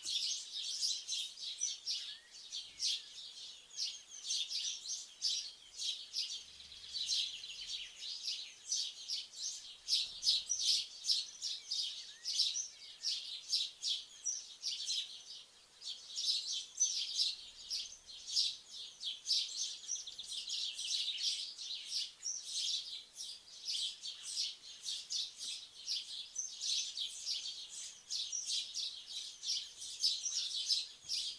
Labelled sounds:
House Sparrow (Passer domesticus)